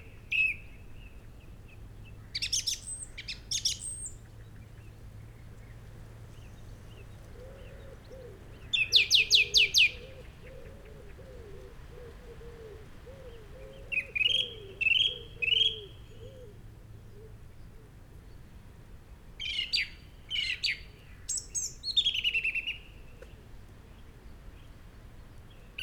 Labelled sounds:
Song Thrush (Turdus philomelos)
- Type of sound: song